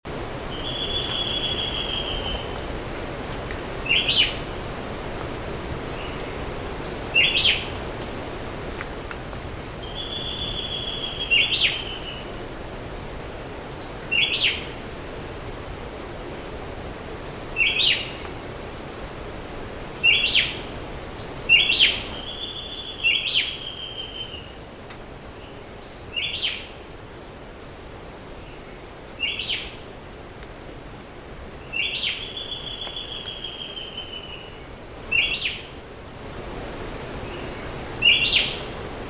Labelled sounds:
Grey-breasted Wood Wren (Henicorhina leucophrys)
- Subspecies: leucophrys
- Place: PNN Cueva de los Guácharos, Colombia
- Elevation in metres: 1810
- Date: 2001-01-11